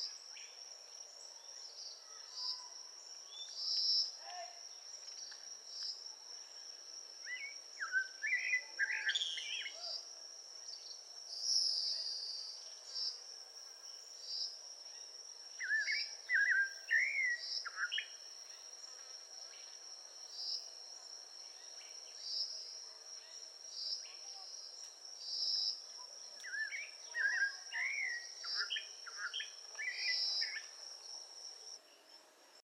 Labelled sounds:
Rufous-backed Thrush (Turdus rufopalliatus)
- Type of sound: song